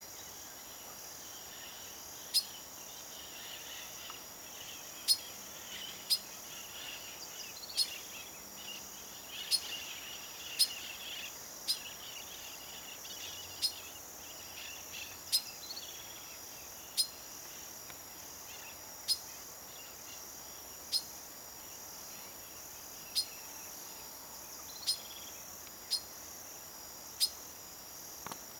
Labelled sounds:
Silver-beaked Tanager (Ramphocelus carbo)
- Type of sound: call
- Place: San José de Payamino, Loreto, Orellana, Ecuador
- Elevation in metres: 300
- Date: 2019-02-20 07:00